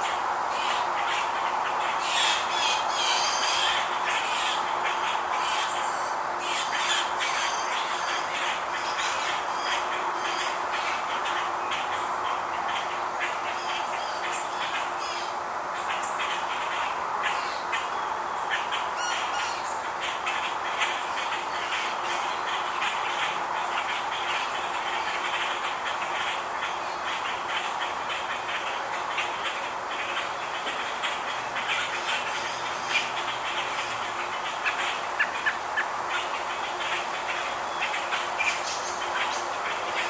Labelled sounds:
Common Grackle (Quiscalus quiscula)
- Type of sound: flight call